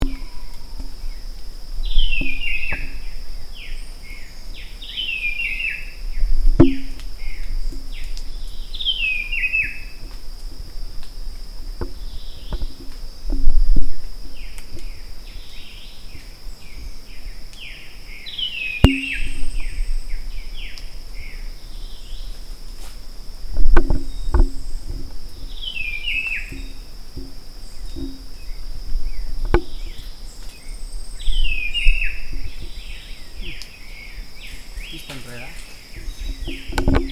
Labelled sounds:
White-breasted Wood Wren (Henicorhina leucosticta)
- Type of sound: song
- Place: Sabanalarga, Antioquia, Colombia
- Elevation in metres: 1000
- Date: 2017-06-14 08:30
- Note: Male heard in the ground, probably form the same family as XC403138 and XC403137. It was heard in forest interior of premontane forest. Recording distance was 12 meters